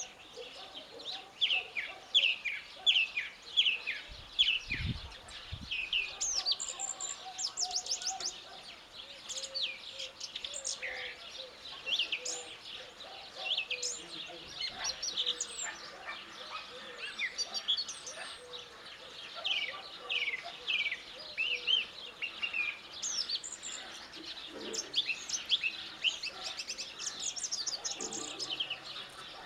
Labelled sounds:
Song Thrush (Turdus philomelos)
- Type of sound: song